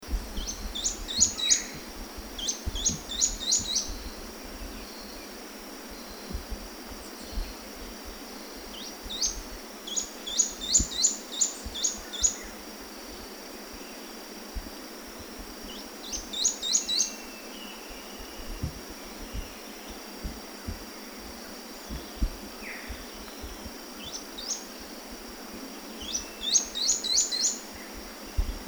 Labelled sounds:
Plain Xenops (Xenops minutus)
- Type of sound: call
- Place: Estação Veracruz, Porto Seguro, BA, Brazil
- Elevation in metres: 70
- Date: 2012-10-25 06:30
- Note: FNJV 30044 - Casa da Floresta